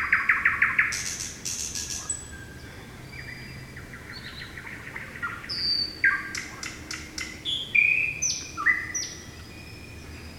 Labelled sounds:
Thrush Nightingale (Luscinia luscinia)
- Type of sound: song